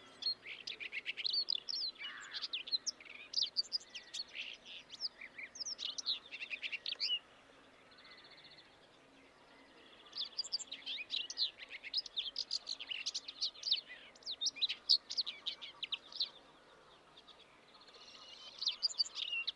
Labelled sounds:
Common Whitethroat (Curruca communis)